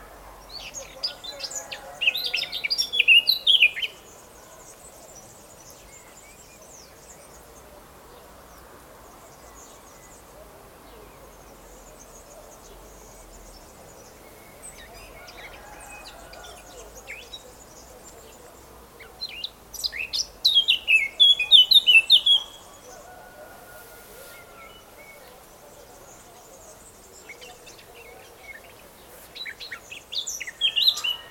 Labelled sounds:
Eurasian Blackcap (Sylvia atricapilla)
- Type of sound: song